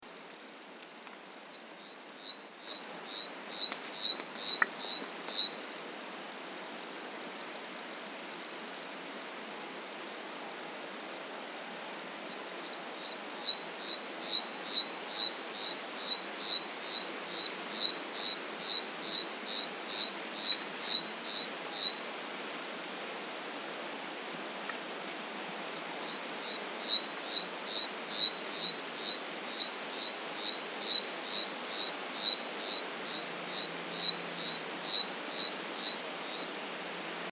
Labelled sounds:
Javan Bush Warbler (Locustella montis)
- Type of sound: song
- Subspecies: timorensis
- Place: Alor: east of Mainang, East Nusa Tenggara, Indonesia
- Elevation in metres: 1000
- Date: 2013-10-20 07:20